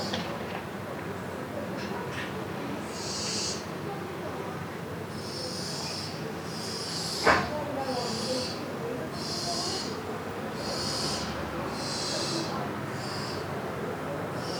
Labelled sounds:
Western Barn Owl (Tyto alba)